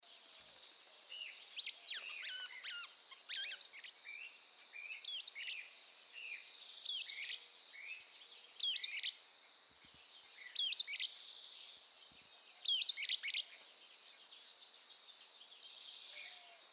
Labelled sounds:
Sulphur-bellied Flycatcher (Myiodynastes luteiventris)
- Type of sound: call, dawn song
- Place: Portal, Arizona, United States
- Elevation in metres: 1400
- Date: 2012-07-07 05:06
- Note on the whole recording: apparently prospecting bird, definitely not with an established territory here, one brief dawn visit/ 3rd recording of this bird; mix of dawn song and calls, flight calls at end, excerpted in a separate cut, already on XC